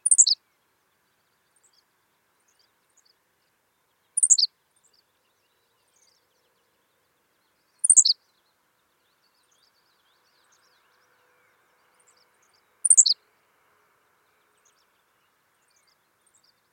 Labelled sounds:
Henslow's Sparrow (Centronyx henslowii)
- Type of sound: song